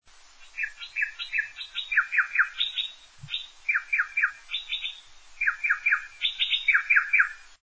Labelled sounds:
Selva Cacique (Cacicus koepckeae)
- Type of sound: call
- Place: Camp Site Sepriato2, Cusco, coordinates-11.49, -72.47, Peru
- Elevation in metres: 400
- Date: 2007-07-27 11:00